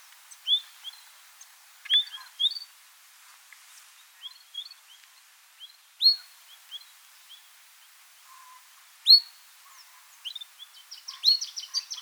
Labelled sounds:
Yemen Linnet (Linaria yemenensis)
- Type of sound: song
- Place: Aseer Province, Saudi Arabia
- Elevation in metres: 2700
- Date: 2014-01-23 12:00